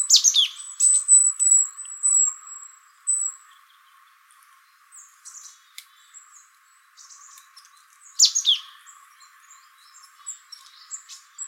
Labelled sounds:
Marsh Tit (Poecile palustris)
- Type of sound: call